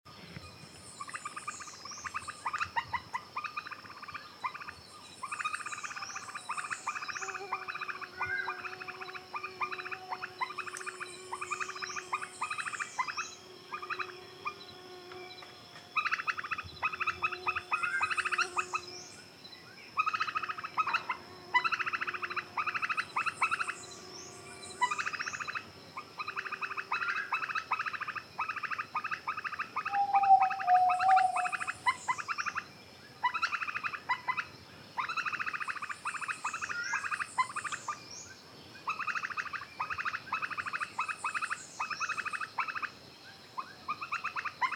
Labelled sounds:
Spot-winged Wood Quail (Odontophorus capueira)
- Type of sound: call
- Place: Rio Preto, Itanhaém, São Paulo, Brazil
- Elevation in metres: 20
- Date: 2016-12-22 05:30